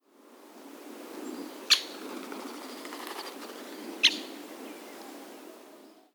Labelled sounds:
Great Spotted Woodpecker (Dendrocopos major)
- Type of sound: call, flight call
- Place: Gmina Białośliwie (near Dębówko Nowe), Powiat pilski, wielkopolskie, Poland
- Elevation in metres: 90
- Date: 2019-08-22 06:20
- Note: Orchards and groups of trees on the edge of Noteć river valley, high pass filter 300 Hz 48 dB, ZOOM H1